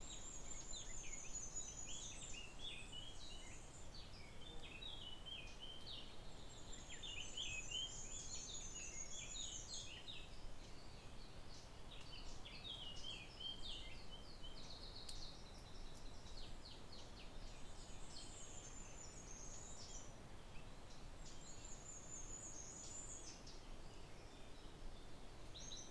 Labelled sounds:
Goldcrest (Regulus regulus)
- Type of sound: song
- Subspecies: sanctaemariae
- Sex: male
- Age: adult
- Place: Barreiro da Faneca, Vila do Porto, Azores, Portugal
- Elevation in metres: 220
- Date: 2023-04-30 14:08